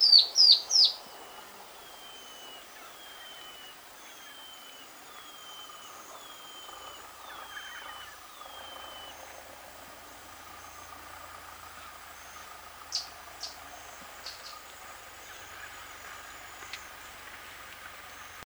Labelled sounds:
Black-throated Antbird (Myrmophylax atrothorax)
- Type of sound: song